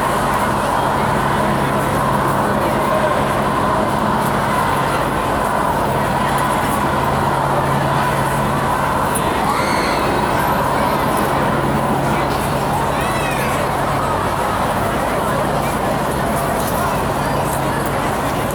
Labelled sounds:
Silver Gull (Chroicocephalus novaehollandiae)
- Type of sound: call